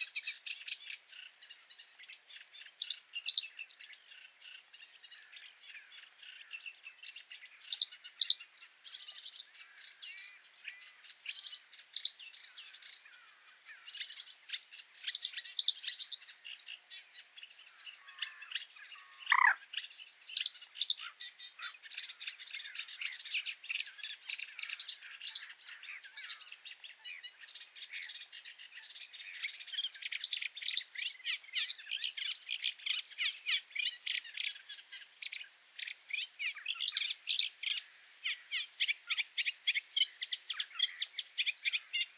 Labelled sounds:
Common Reed Bunting (Emberiza schoeniclus)
- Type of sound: song